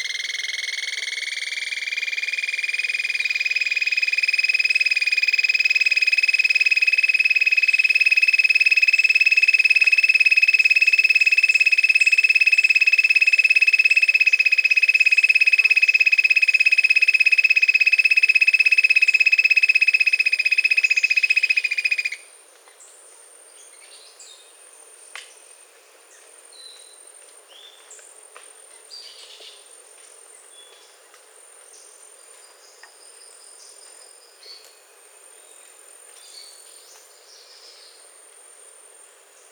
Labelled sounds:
Chestnut-winged Hookbill (Ancistrops strigilatus)